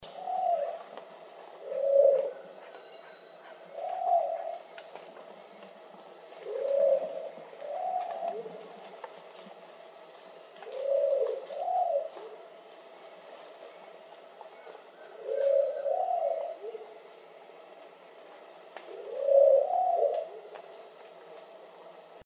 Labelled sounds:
Plumbeous Pigeon (Patagioenas plumbea)
- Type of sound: call
- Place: ARCC, Madre de Dios, Peru
- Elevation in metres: 240
- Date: 2013-02-27 05:08